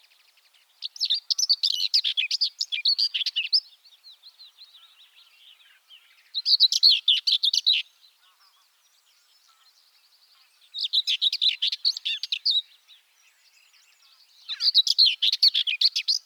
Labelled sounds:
Common Whitethroat (Curruca communis)
- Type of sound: song